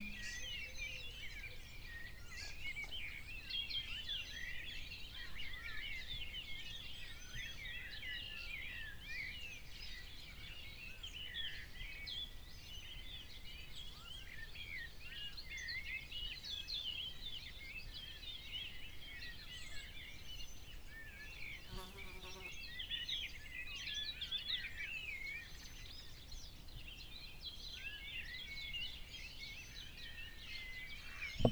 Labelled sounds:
Common Blackbird (Turdus merula)
- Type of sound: song
- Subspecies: azorensis
- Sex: male
- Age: adult
- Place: Paul da Pedreira do Cabo Da Praia, Praia da Vitória, Azores, Portugal
- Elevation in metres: 0
- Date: 2023-06-19 16:39